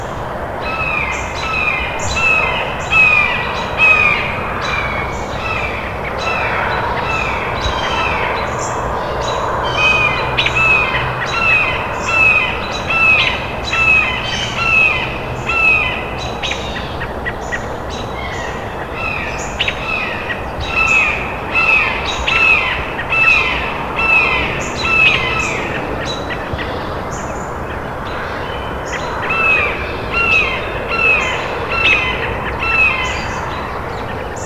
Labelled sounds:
Red-shouldered Hawk (Buteo lineatus)
- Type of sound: call
- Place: Michigan, Monroe County, United States
- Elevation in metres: 185
- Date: 2007-07-16